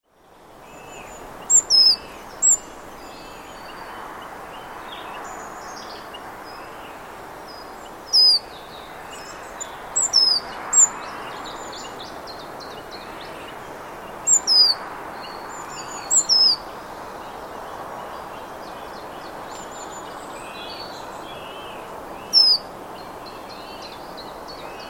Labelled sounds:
Coal Tit (Periparus ater)
- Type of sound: song
- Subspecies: vieirae
- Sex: male
- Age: adult
- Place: Brañas de Laíño, Dodro, A Coruña, Galicia, Spain
- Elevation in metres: 0
- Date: 2021-03-16 09:30
- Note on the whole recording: Singing while carrying feathers in its bill